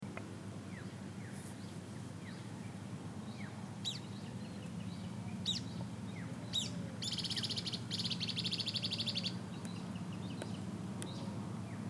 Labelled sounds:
Pale-breasted Spinetail (Synallaxis albescens)
- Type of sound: song
- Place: Santa Bárbara Ecological Station, São Paulo, Brazil
- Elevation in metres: 650
- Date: 2013-08-04 13:25
- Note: ID certainty 100%